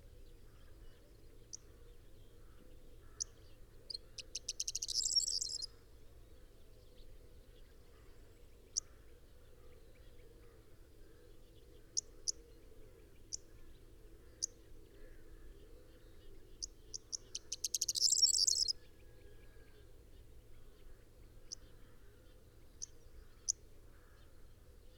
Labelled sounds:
Corn Bunting (Emberiza calandra)